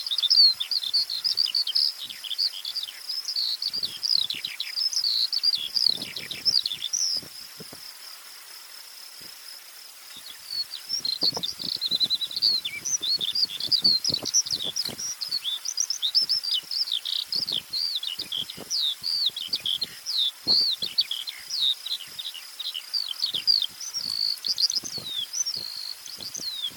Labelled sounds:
Eurasian Skylark (Alauda arvensis)
- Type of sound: song